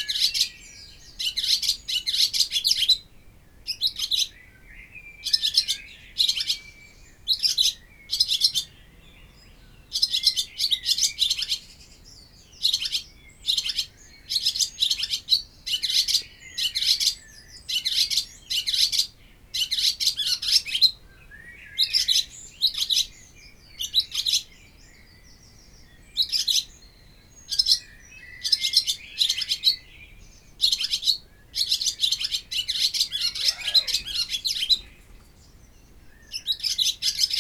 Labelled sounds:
Barn Swallow (Hirundo rustica)
- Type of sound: song